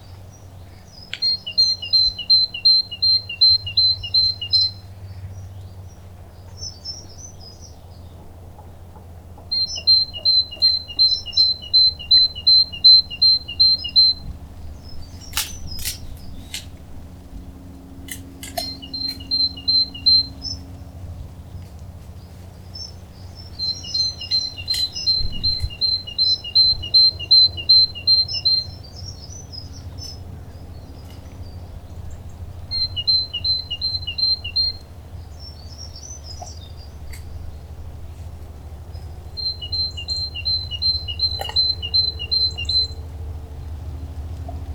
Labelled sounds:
Great Tit (Parus major)
- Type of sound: song